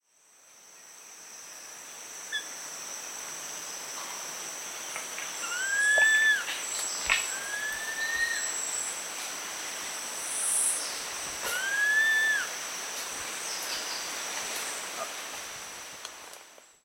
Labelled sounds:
Rufous-tailed Flatbill (Ramphotrigon ruficauda)
- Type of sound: song
- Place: Montsinéry, sentier du bagne des Annamites, French Guiana
- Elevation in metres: 20
- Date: 2019-08-09 10:30